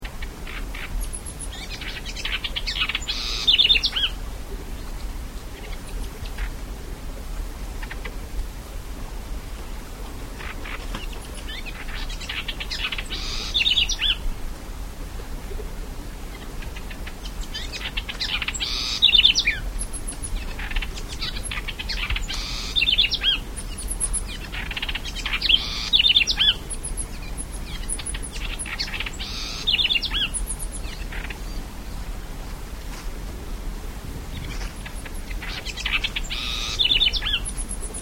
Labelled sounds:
House Wren (Troglodytes aedon)
- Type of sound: call, song
- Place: Honduras, Tariquia, Tarija, Bolivia
- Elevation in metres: 2450
- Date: 1992-10-01